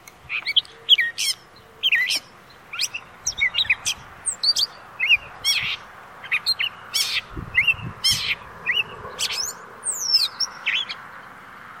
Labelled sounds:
Grey Catbird (Dumetella carolinensis)
- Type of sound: song
- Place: Burrillville, Providence County, Rhode Island, United States
- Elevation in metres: 170
- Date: 2015-05-15 18:00
- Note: Recorded with Canon EOS Rebel T3i built-in mic. Filtered for noise and slightly amplified with Audacity. Habitat: Suburbs type area, singing from shrub on top of hillside. Behavior: Singing in dense shrub about 3 feet away. Conditions: Slightly cloudy, slight breeze, warm afternoon